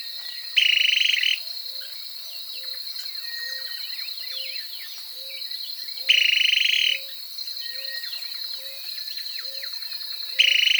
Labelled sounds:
Yellow Tyrannulet (Capsiempis flaveola)